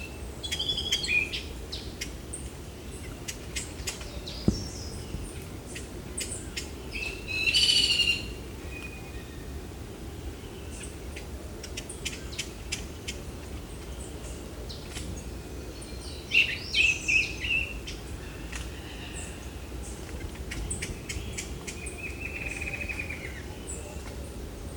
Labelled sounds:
Red-crowned Ant Tanager (Habia rubica)
- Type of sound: call